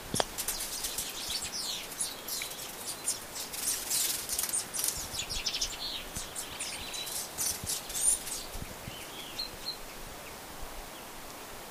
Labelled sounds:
Common Chaffinch (Fringilla coelebs)
- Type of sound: copulation
- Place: Leigh, Wiltshire, England, United Kingdom
- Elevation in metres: 80
- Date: 2015-03-22 14:30
- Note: Almost entire act of copulation captured, birds swiftly chasing each other and then separating just as fast